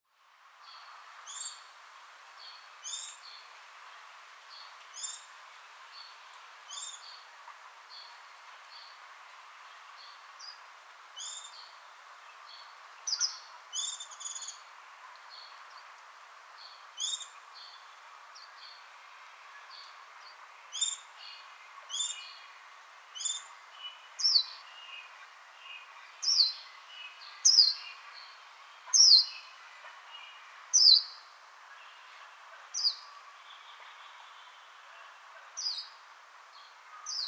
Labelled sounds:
Swinhoe's White-eye (Zosterops simplex)
- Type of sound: call, flight call
- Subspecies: simplex
- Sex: male
- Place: Tianlin Community, Shanghai, China
- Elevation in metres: 10
- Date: 2021-05-24 11:00